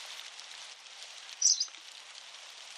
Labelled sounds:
Green Warbler (Phylloscopus nitidus)
- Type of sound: call
- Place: BRC Shuamta Raptor Watchpoint (near Chaisubani), Kobuleti Municipality, Adjara, Georgia
- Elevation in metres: 400
- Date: 2023-09-13 07:30